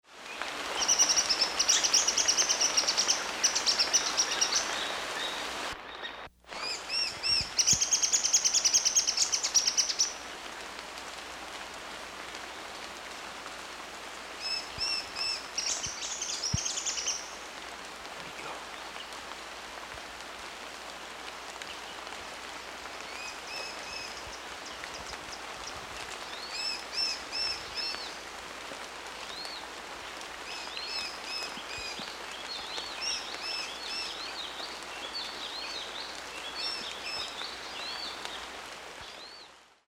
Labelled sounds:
Dusky Myzomela (Myzomela obscura)
- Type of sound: scold
- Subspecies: harterti
- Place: Queensland: Cape York Peninsula: Daintree NP, Australia
- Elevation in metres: 25
- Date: 1999-07-28 07:00
- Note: First 6 s natural, rest after playback. Ref.: 2:46-3:28